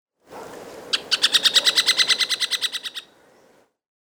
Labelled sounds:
Little Woodpecker (Veniliornis passerinus)
- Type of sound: song
- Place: Caucaia, State of Ceará, Brazil
- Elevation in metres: 10
- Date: 2017-09-23 08:00